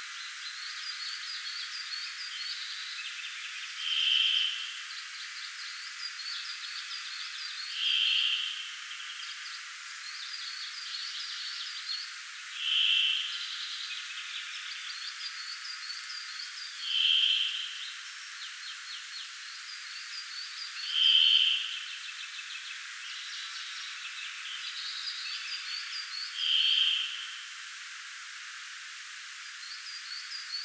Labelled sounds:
Brambling (Fringilla montifringilla)
- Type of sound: call